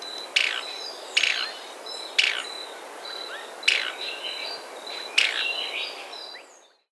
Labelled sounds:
Rufous-crowned Tody-Flycatcher (Poecilotriccus ruficeps)
- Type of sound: call
- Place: Ibagué, Tolima, Colombia
- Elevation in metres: 2100
- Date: 2020-07-21 08:30
- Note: same ind. as XC577984